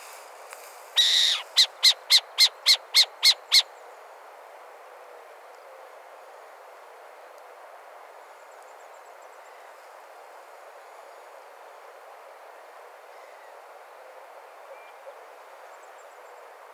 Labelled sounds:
Burrowing Owl (Athene cunicularia)
- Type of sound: alarm call